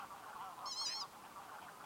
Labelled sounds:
Northern Lapwing (Vanellus vanellus)
- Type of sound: call
- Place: Oudewater, Oudewater, Utrecht, Netherlands
- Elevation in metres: 0
- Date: 2019-09-28 10:15